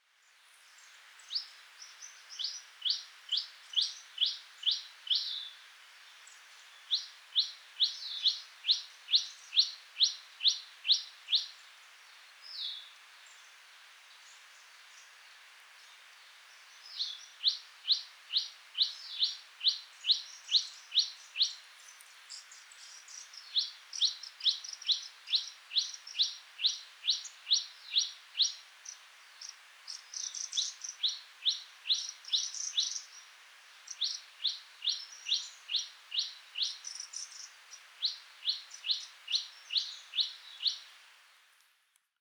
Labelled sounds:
Clicking Shrike-babbler (Pteruthius intermedius)
- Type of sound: song
- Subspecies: intermedius
- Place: Nam Kat Yorla Pa (waterfall road), Oudomxay, Laos
- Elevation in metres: 800
- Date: 2021-03-07 08:45